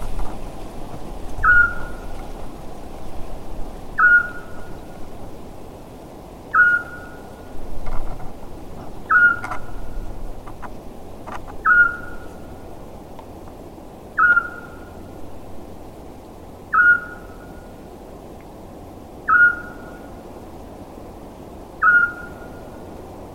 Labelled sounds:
Eurasian Scops Owl (Otus scops)
- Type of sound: song